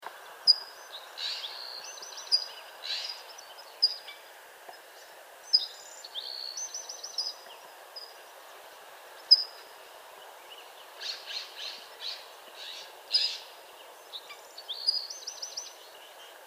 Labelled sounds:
California Towhee (Melozone crissalis)
- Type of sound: call, duet
- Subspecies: senicula
- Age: adult
- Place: Mike's Sky Rancho, Sierra San Pedro Martir, Baja California, Mexico
- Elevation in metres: 1200
- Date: 2021-05-19 07:00
- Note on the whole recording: chink calls followed after 0:22 by high seeps and then partial or half duet-like interaction calls, then more chinks